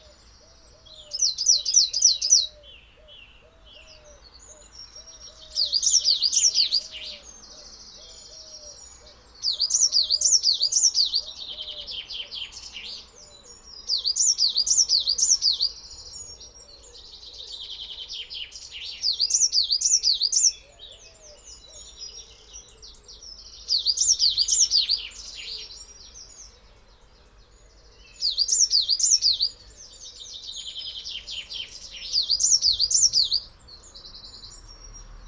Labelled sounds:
Coal Tit (Periparus ater)
- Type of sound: call, song
- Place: Ryedale District (near Helperthorpe), North Yorkshire, England, United Kingdom
- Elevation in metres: 80
- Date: 2018-04-16 05:51
- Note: Coal tit call ... not filtered ... binaural dummy head ... background noise ... recorded close to a possible nest site